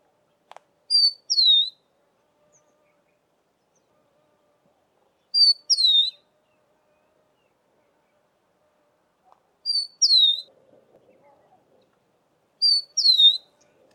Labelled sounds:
Rufous-naped Lark (Mirafra africana)
- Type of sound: song
- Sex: male
- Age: adult
- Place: Makana Local Municipality, Western District, Eastern Cape, South Africa
- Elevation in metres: 500
- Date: 2021-02-27 11:00
- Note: Bird singing from the top of a bush in mid summer